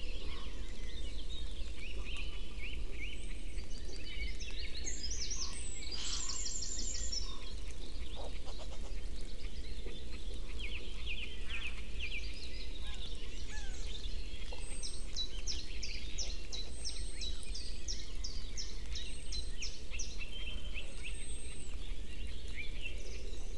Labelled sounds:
Common Cuckoo (Cuculus canorus)